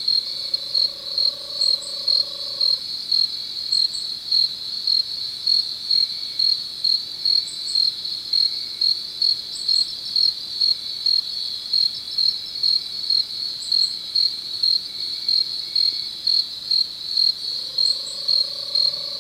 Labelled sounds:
West Peruvian Screech Owl (Megascops roboratus)
- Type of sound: song